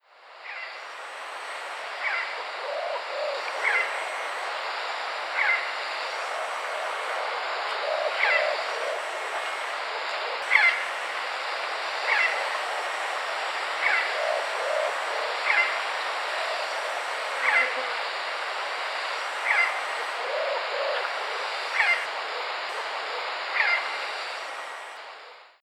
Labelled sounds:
Blue-backed Parrot (Tanygnathus sumatranus)
- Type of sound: call
- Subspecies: sumatranus
- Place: Sulawesi: Tangkoko lowlands, Indonesia
- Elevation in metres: 20
- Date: 2023-07-25 16:27